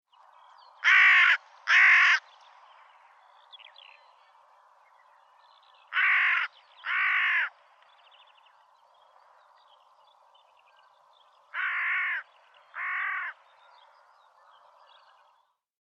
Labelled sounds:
Carrion Crow (Corvus corone)